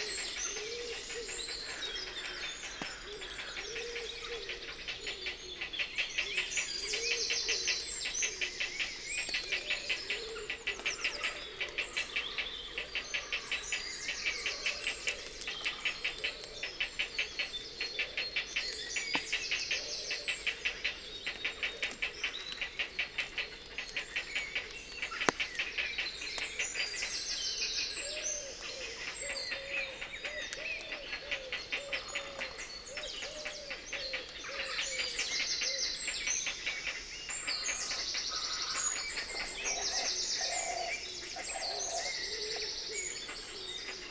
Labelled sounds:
Grey Heron (Ardea cinerea)